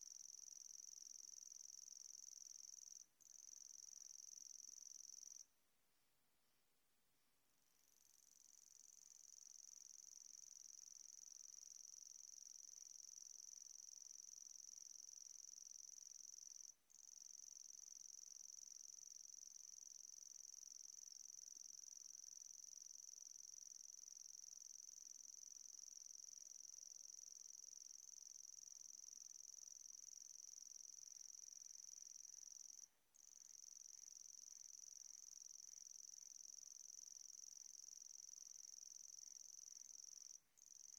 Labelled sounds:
Common Grasshopper Warbler (Locustella naevia)
- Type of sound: song